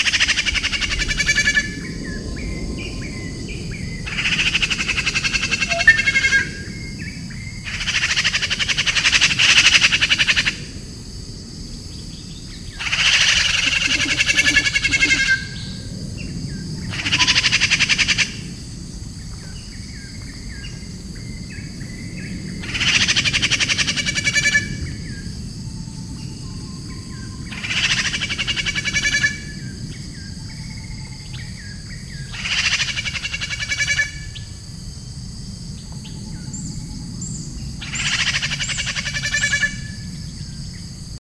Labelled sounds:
Malayan Black Magpie (Platysmurus leucopterus)